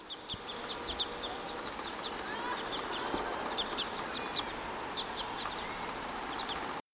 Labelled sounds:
Red Crossbill (Loxia curvirostra)
- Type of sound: call
- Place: Halifax (near Jeddore Oyster Ponds), Halifax Regional Municipality, Nova Scotia, Canada
- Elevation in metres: 10
- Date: 2006-06-12 13:00
- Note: Type II Red Crossbill determined by sonogram and photos. 2nd Year Male Female